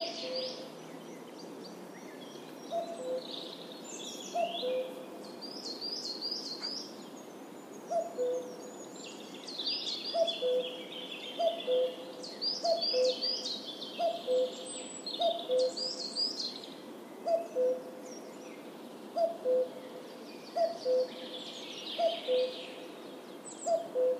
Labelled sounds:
Common Cuckoo (Cuculus canorus)
- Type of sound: call, flight call, song
- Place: Siebentischwald, Augsburg, Bavarian Swabia, Bavaria, Germany
- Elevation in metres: 500
- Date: 2014-05-21 08:00
- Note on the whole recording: "meet of a pair" -- in mixed forest - sound was trapped ...here i fastened my recorder on a little tree ...and moved away into the wider-surounding-of wood - and after 2 hours i came back, to my recorder...and drove home with bicycle. here: start is in background probably with the female Common Cuckoo to hear ...hear also the female C. Cuckoo at 00:45 min. in background with 'trill-song' ..the call in foreground is male Common Cuckoo. .. and 01:15 min. is a uncommon call of male Common Cuckoo. - and also male bird at 02:11 - 02:17 min. ..and at 03:20 min. . - 00:46 min. is C. Cuckoo, too ....so if this sound is a mating-song of female and male pair.....? but it is most probably the song couse of actually meet of pair of Common Cuckoo . this was analyzed by stephen mc.avoy...and years before from volker arnold. ...many thanks. ......5 day later at same place: a ""call at oviposition" make by female Common Cuckoo" ...see XC192901